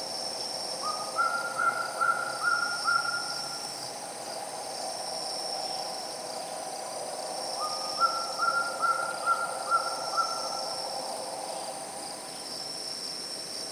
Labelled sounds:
Pale-vented Bush-hen (Amaurornis moluccana)
- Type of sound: song